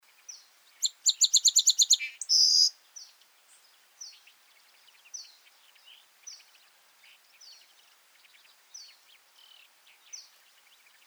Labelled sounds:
Song Sparrow (Melospiza melodia)
- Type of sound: song
- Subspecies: fallax
- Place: San Bernardino National Wildlife Refuge, Cochise County, Arizona, United States
- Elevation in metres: 1100
- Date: 2011-03-05 07:58
- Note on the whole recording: 2nd cut of this individual, further divided, 1st div